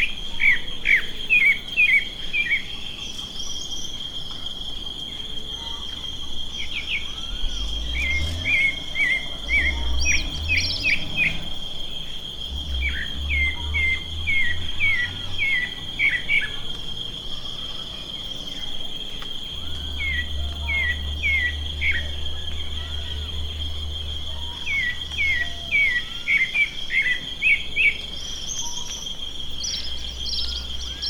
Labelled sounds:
Pale-breasted Thrush (Turdus leucomelas)
- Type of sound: song